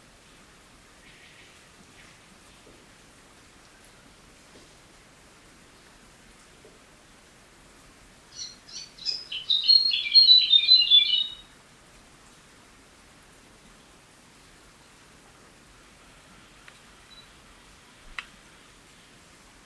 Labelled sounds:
Dimorphic Fantail (Rhipidura brachyrhyncha)
- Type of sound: song